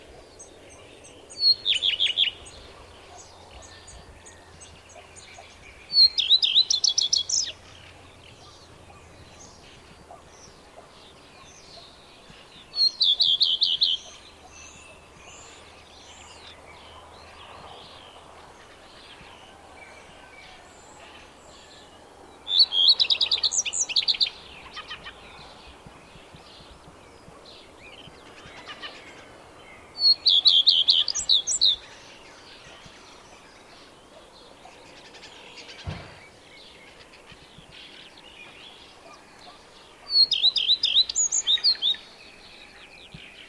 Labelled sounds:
Common Redstart (Phoenicurus phoenicurus)
- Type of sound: song
- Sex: male
- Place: Gmina Kuźnica (near Łowczyki), sokólski, podlaskie, Poland
- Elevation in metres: 170
- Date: 2016-04-19 06:00